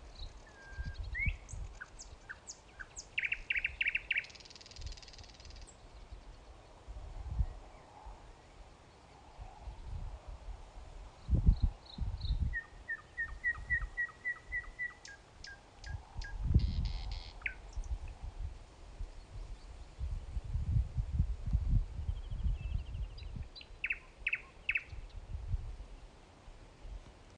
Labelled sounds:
Thrush Nightingale (Luscinia luscinia)
- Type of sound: song